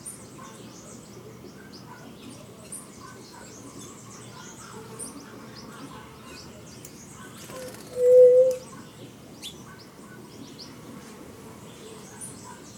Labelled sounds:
White-tipped Dove (Leptotila verreauxi)
- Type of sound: song